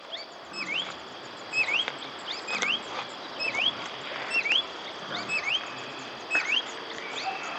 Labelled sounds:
Yellow-cheeked Becard (Pachyramphus xanthogenys)
- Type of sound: call
- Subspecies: xanthogenys
- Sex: male
- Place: Valladolid, Zamora-Chinchipe, Ecuador
- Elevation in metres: 1600
- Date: 2013-08-28 09:00
- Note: In secondary habitat with palm trees along the road 4 kms below Valladolid